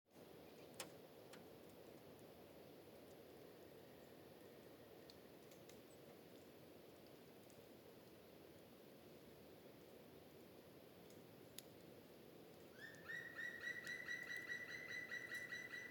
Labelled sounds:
Black Woodpecker (Dryocopus martius)
- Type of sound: call, drumming
- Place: Sila National Park, Province of Cosenza, Calabria, Italy
- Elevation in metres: 1600
- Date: 2023-02-03 13:32